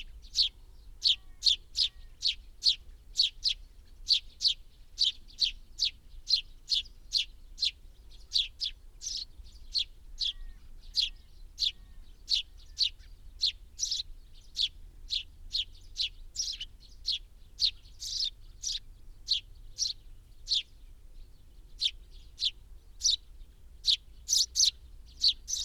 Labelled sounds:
Eurasian Tree Sparrow (Passer montanus)